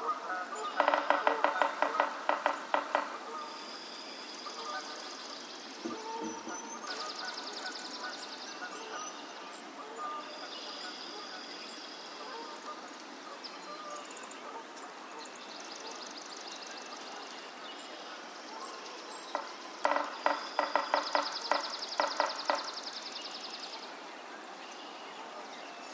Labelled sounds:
Yellow-bellied Sapsucker (Sphyrapicus varius)
- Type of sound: drumming